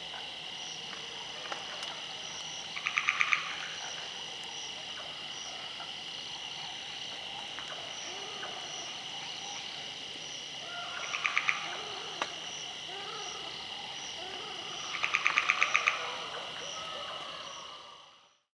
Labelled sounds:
Common Skittering Frog (Euphlyctis cyanophlyctis)
- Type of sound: advertisement call